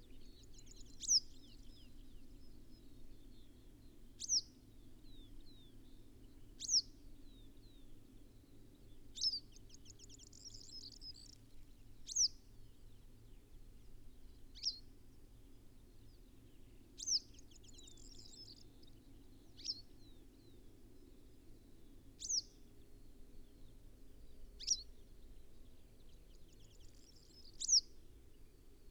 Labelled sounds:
Western Yellow Wagtail (Motacilla flava)